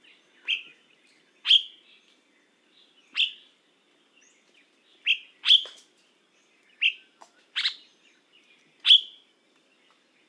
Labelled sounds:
Chestnut Bulbul (Hemixos castanonotus)
- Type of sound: call
- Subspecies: canipennis
- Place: Pak Sha O, Sai Kung District, New Territories, Hong Kong, China
- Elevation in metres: 70
- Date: 2021-02-02 08:00
- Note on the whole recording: Foraging bird in evergreen broadleaf second woodland. 6dB NR